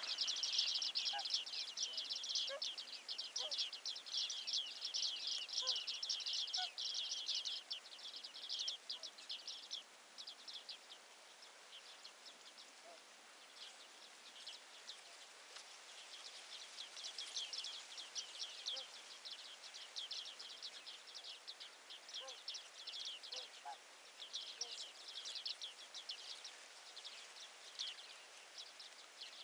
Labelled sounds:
Bearded Reedling (Panurus biarmicus)
- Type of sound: flight call